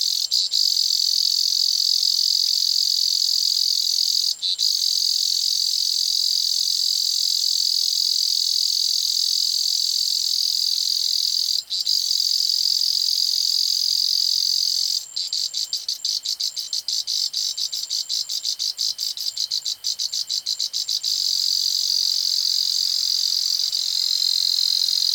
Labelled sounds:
Hexacentrus fuscipes
- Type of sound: calling song